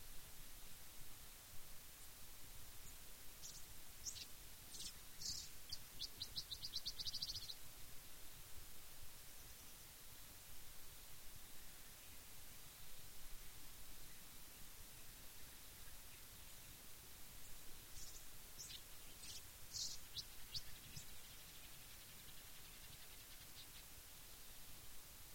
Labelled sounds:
Botteri's Sparrow (Peucaea botterii)